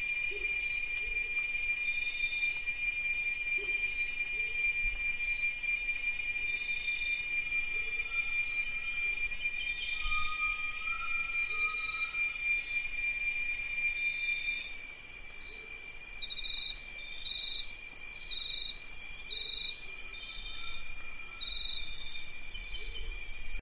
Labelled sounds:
Rufous Motmot (Baryphthengus martii)
- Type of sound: song